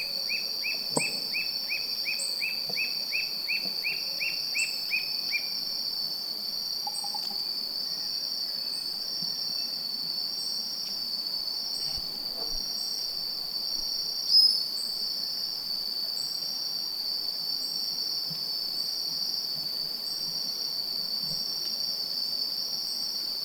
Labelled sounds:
Rusty-breasted Nunlet (Nonnula rubecula)
- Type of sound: song